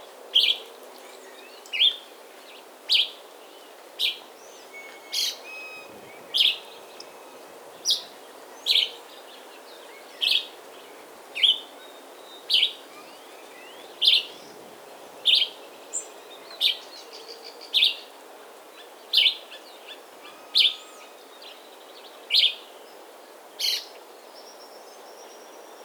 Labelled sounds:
Yellow-green Vireo (Vireo flavoviridis)
- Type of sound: song